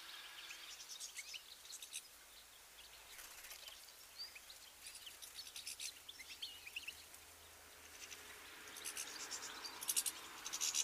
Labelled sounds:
European Goldfinch (Carduelis carduelis)